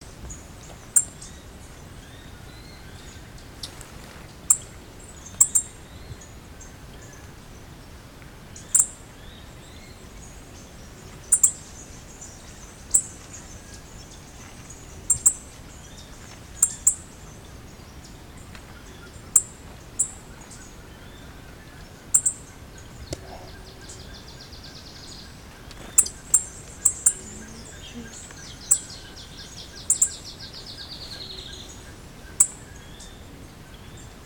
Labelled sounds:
Superciliaried Hemispingus (Thlypopsis superciliaris)
- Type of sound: call
- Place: Parque Natural Chicaque, Colombia
- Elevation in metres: 2100
- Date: 2016-04-01 08:30